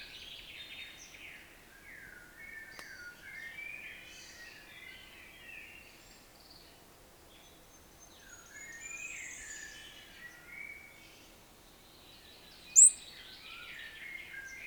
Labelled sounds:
Goldcrest (Regulus regulus)
- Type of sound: call